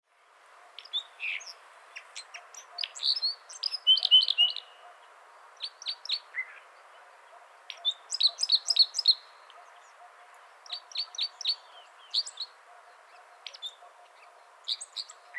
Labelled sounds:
Red Crossbill (Loxia curvirostra)
- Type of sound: song
- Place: Gmina Wieczfnia Kościelna (near Cegielnia Lewicka), mławski, mazowieckie, Poland
- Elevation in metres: 160
- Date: 2014-03-07 12:30